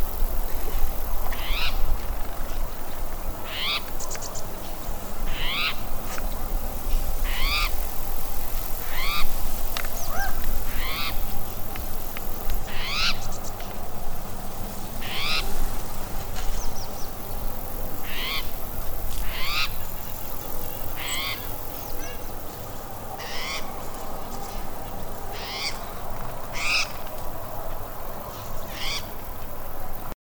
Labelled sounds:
Spotted Towhee (Pipilo maculatus)
- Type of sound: mew calls